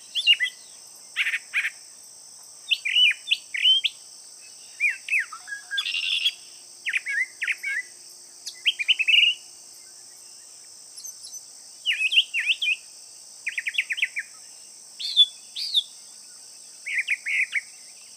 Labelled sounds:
Brown Thrasher (Toxostoma rufum)
- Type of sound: song